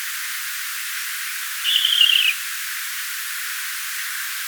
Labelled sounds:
Water Rail (Rallus aquaticus)
- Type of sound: flight call
- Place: Amersfoort, Amersfoort, Utrecht, Netherlands
- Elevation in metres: 10
- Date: 2017-03-16 20:25
- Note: Night-recording garden. Bird not seen